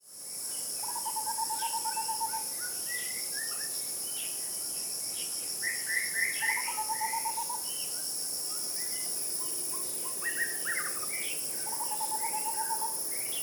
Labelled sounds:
Taiwan Scimitar Babbler (Pomatorhinus musicus)
- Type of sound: call, song
- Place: Taiwan, Tainan City
- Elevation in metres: 70
- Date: 2020-06-24 07:46